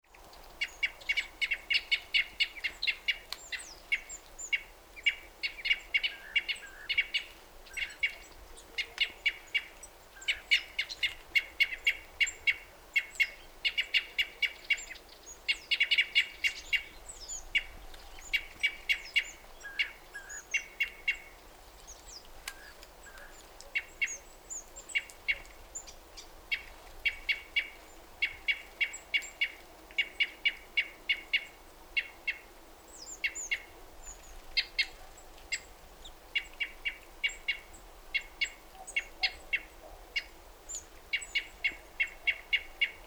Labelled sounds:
Red Crossbill (Loxia curvirostra)
- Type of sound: call, flight call
- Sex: male
- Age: adult
- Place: Gmina Lipowiec Kościelny (near Cegielnia Lewicka), mławski, mazowieckie, Poland
- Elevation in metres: 150
- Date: 2017-01-28 12:00
- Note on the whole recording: A flock of 6 birds. In coniferous woods - larch and pine. At 1:20 flight call of type C in the background